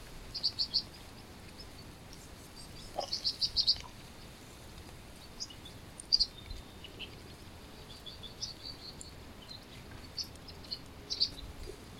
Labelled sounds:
Vinous-throated Parrotbill (Sinosuthora webbiana)
- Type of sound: call
- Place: Taiwan, Nantou County, Taiwan Province
- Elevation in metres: 1300
- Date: 2020-02-27 15:00